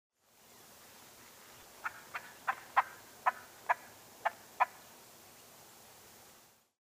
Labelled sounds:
Cactus Wren (Campylorhynchus brunneicapillus)
- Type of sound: call
- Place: Saguaro National Park (near Tucson), Pima County, Arizona, United States
- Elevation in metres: 850
- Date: 2016-12-25 09:37